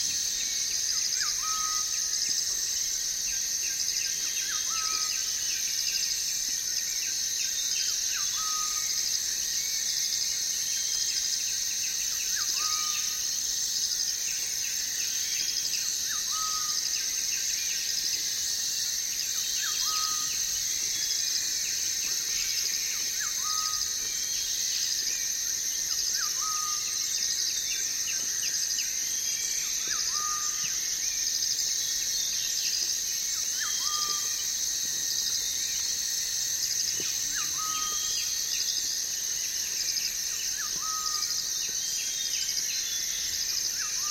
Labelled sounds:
Dark-throated Oriole (Oriolus xanthonotus)
- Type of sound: song